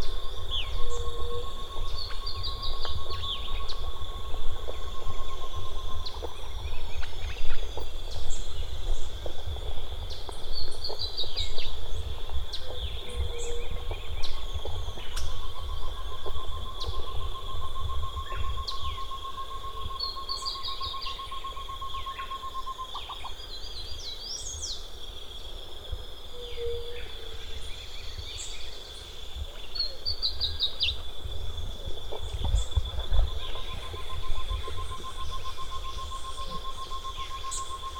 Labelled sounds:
Short-tailed Antthrush (Chamaeza campanisona)
- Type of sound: song